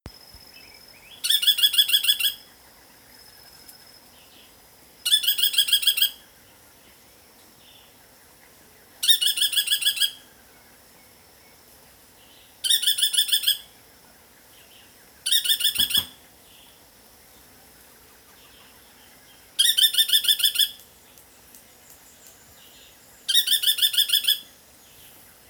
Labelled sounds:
White-eyed Foliage-gleaner (Automolus leucophthalmus)
- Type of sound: song
- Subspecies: sulphurascens
- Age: adult
- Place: Motuca, State of São Paulo, Brazil
- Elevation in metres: 650
- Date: 2020-10-25 08:21